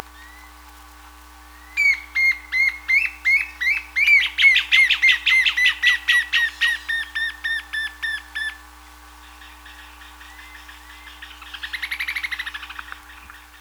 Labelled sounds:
Great Xenops (Megaxenops parnaguae)
- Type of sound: call, song
- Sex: female, male
- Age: adult
- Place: Boa Nova, State of Bahia, Brazil
- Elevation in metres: 750
- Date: 2022-09-20 06:00